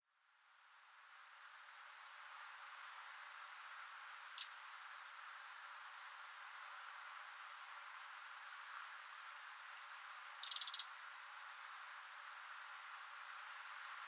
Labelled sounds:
Eurasian Wren (Troglodytes troglodytes)
- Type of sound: call
- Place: Landsort, Nynäshamn Municipality, Stockholms län, Sweden
- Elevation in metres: 10
- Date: 2021-09-21 06:00